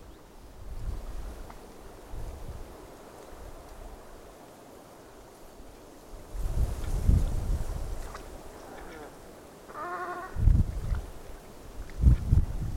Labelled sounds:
Glossy Ibis (Plegadis falcinellus)
- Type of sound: call